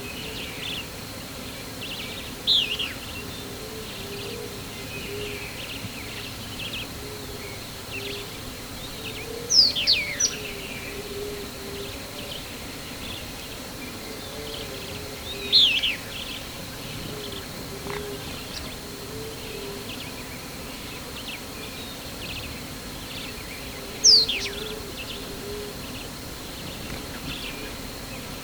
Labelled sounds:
Greenish Elaenia (Myiopagis viridicata)
- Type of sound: calls